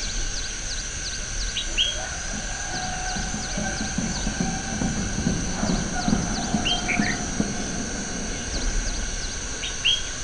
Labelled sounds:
Red-whiskered Bulbul (Pycnonotus jocosus)
- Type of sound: call